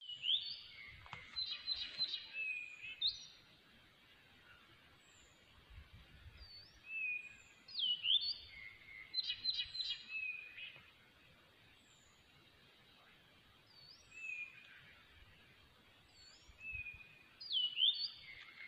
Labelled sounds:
Mountain Yellow Warbler (Iduna similis)
- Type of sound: song
- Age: adult
- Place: Machame route, mt Kilimanjaro National park, Tanzania
- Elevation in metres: 1800
- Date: 2022-10-10 11:30
- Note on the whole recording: sitting on tall bushes